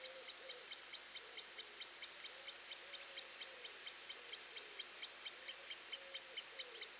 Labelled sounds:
Green Sandpiper (Tringa ochropus)
- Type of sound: alarm call, call
- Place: Nyköping Municipality, Södermanlands län, Sweden
- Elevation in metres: 30
- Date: 2020-07-14 01:05